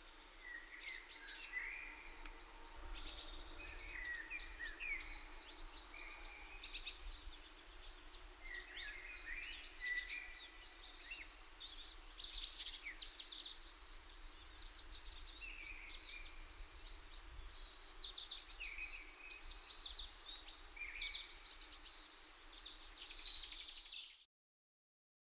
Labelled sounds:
Eurasian Nuthatch (Sitta europaea)
- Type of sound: call